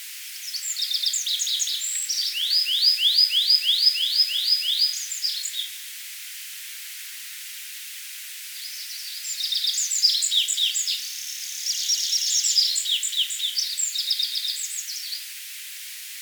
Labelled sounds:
Olive-backed Pipit (Anthus hodgsoni)
- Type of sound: song
- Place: Baikal Ringing Station, Tankhoy, Irkutsk, Russian Federation
- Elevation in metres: 440
- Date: 2018-06-09 08:07